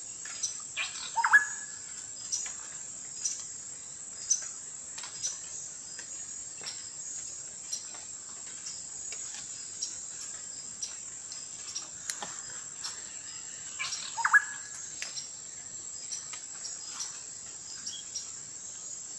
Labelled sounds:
Black-bellied Wren (Pheugopedius fasciatoventris)
- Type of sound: song